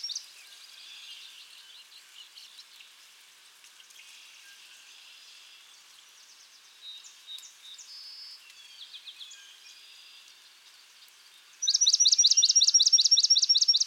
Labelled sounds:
Swamp Sparrow (Melospiza georgiana)
- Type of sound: song